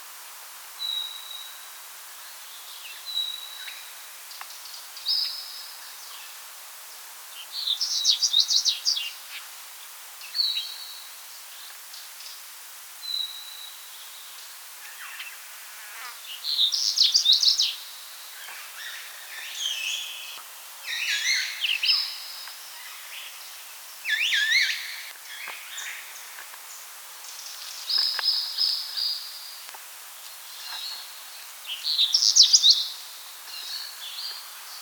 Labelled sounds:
Striolated Bunting (Emberiza striolata)
- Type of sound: song